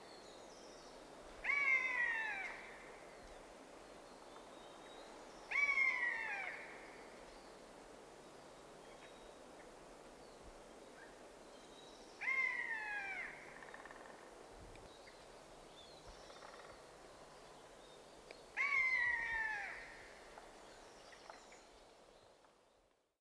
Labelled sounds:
Common Buzzard (Buteo buteo)